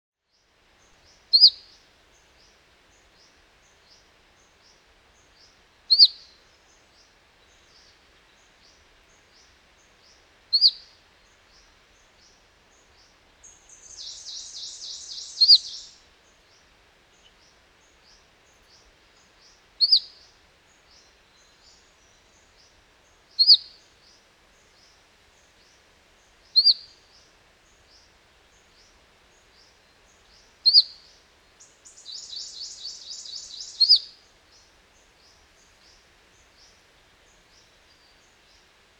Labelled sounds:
Russet Sparrow (Passer cinnamomeus)